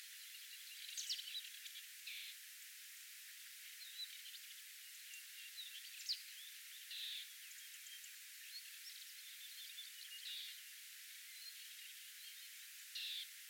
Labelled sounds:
Dartford Warbler (Curruca undata)
- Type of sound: call
- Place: Loro Ciuffenna, Provincia di Arezzo, Toscana, Italy
- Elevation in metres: 700
- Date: 2017-02-12 10:30
- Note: rivilievi per progetto LIFE GRANATHA